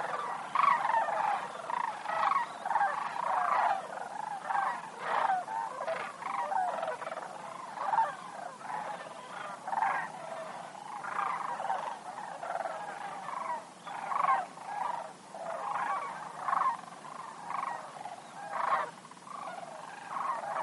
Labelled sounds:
Sandhill Crane (Antigone canadensis)
- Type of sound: call